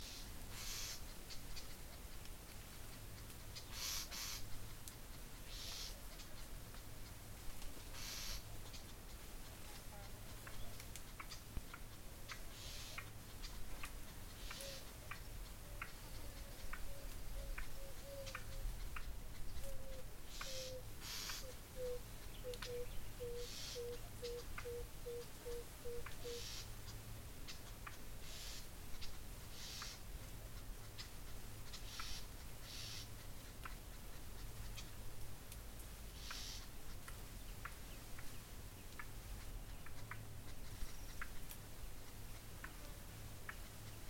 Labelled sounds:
Common Nightingale (Luscinia megarhynchos)
- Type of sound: call
- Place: Yamoussoukro, Lacs, Ivory Coast
- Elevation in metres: 260
- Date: 2015-01-30 13:00